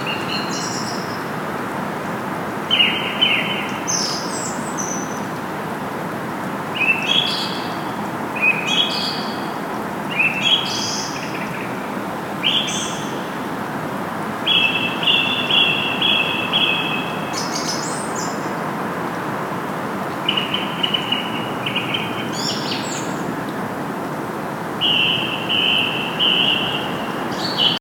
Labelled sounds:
Song Thrush (Turdus philomelos)
- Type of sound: song